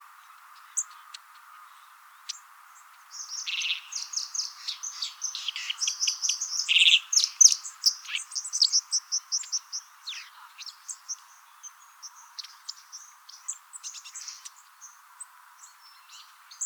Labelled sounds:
White-throated Dipper (Cinclus cinclus)
- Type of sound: flight call
- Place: Augsburg, Lech km 47, 0--km 50, 4, Germany
- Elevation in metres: 500
- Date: 2014-01-16 09:00
- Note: In mixed forest - at riverside of "Lech" --- bird was frightened by people and crossed the river to my side -- This Cinclus cinclus flight very deep above water-surface